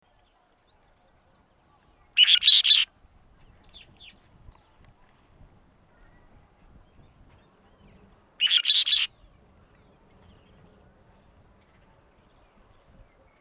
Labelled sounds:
Taita Fiscal (Lanius dorsalis)
- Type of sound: song
- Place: Soda Plain, Ethiopia
- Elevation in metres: 1500
- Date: 2015-01-06 07:45
- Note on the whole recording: natural vocalization; song from a neighboring bird to XC210027 (and countersinging with it) that also had all the marks of Taita